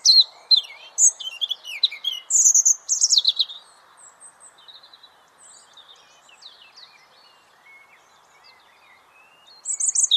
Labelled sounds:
European Robin (Erithacus rubecula)